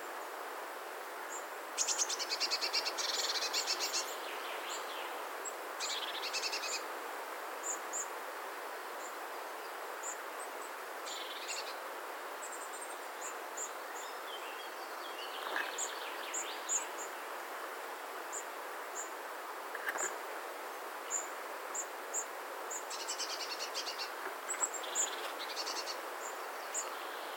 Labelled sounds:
Eurasian Wren (Troglodytes troglodytes)
- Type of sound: begging call
- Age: juvenile
- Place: Siebentischwald, Augsburg, Bavarian Swabia, Bavaria, Germany
- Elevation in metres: 500
- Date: 2014-06-28 10:30
- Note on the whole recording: in mixed forest, 20 m nearby a little creek - sound was trapped ...this ID belongs to XC188293,XC188294,XC188295,XC188296,XC188298,XC188299,XC188300 ...at 03:11 Periparus ater